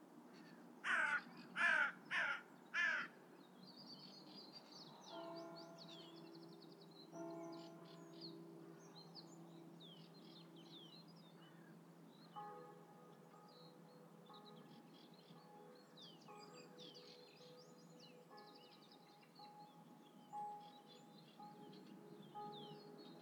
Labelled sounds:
Carrion Crow (Corvus corone)